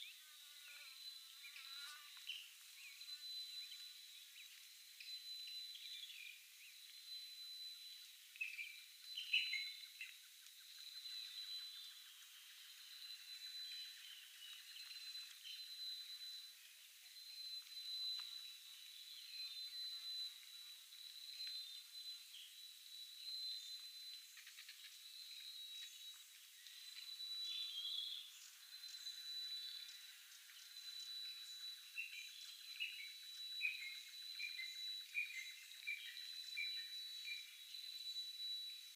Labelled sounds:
Great Rufous Woodcreeper (Xiphocolaptes major)
- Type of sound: call, song
- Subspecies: castaneus
- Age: adult
- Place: Tucavaca area, PN Kaa Iya, Departamento de Santa Cruz, Bolivia
- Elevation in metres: 300
- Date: 2021-11-02 12:17
- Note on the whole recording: brief rattling notes at start were from short-distance flight between trunks, then two widely spaced short and long songs, rather faint, at 0:20 and 0:44